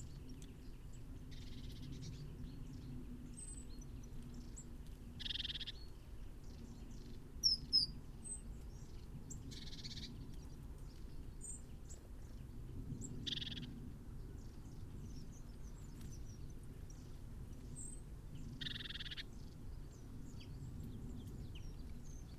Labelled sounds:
Great Tit (Parus major)
- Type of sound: call